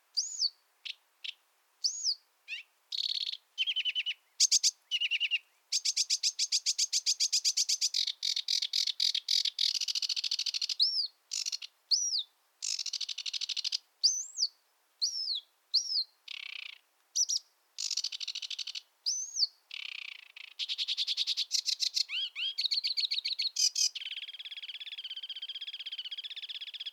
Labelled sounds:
Sedge Warbler (Acrocephalus schoenobaenus)
- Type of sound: song
- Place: Lilla Homsjön, Borlänge, Dalarna, Sweden
- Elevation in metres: 110
- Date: 2014-05-27 23:42
- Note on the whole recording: Song from a bird in a large bush close to water. Noise from the strong wind has been filtered